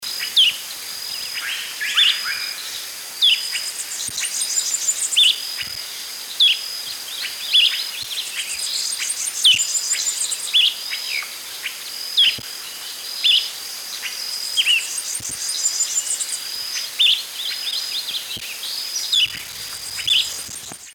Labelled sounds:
Bran-colored Flycatcher (Myiophobus fasciatus)
- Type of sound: song
- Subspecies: flammiceps
- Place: Ubatuba, SP. Folha Seca, Brazil
- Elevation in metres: 30
- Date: 1995-11-05 08:45